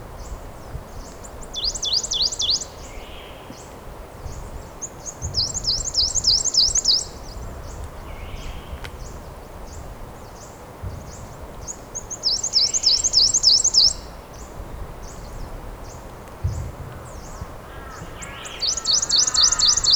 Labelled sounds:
Western Crowned Warbler (Phylloscopus occipitalis)
- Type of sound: song
- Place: Shimla (near Madhaon), Shimla Division, Himachal Pradesh, India
- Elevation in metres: 2900
- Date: 2023-05-29 16:00